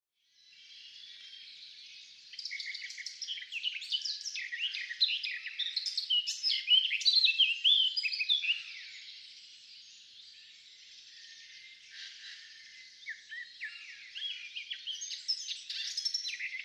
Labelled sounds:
Eurasian Blackcap (Sylvia atricapilla)
- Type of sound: song
- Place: De Biesbosch, Noord-Brabant, Netherlands
- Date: 2007-04-15 08:15